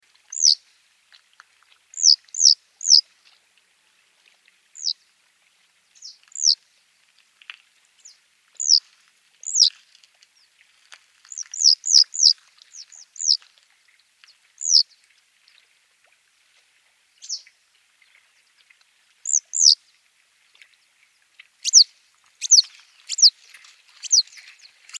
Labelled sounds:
Western Yellow Wagtail (Motacilla flava)
- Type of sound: song
- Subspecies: feldegg
- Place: Lake Beseka, Oromia, Ethiopia
- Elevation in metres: 950
- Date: 2015-12-12